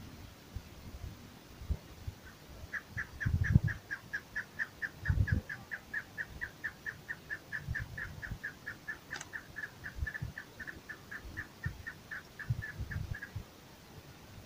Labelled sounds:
Chukar Partridge (Alectoris chukar)
- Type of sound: call
- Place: Anatoliki Attiki, Attica, Decentralized Administration of Attica, Greece
- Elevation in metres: 50
- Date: 2017-10-20 09:00